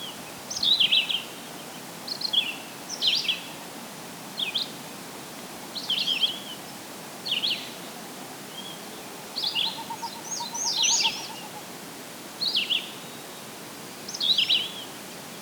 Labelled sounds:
Red-eyed Vireo (Vireo olivaceus)
- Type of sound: song
- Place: Division No. 6, Subd. D (near Bishop's Falls), Division No. 6, Newfoundland and Labrador, Canada
- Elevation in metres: 60
- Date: 2018-06-17 08:15